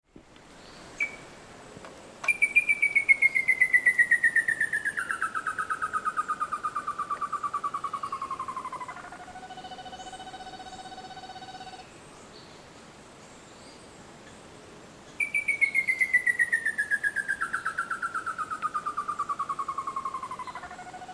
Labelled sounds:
Slaty Bristlefront (Merulaxis ater)
- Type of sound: call, song
- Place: Reserva Ecológica de Guapiaçu, RJ, Brazil
- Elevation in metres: 900
- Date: 2008-09-23